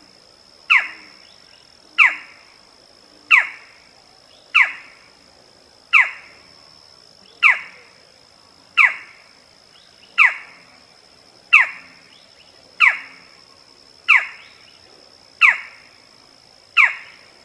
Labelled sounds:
Barred Forest Falcon (Micrastur ruficollis)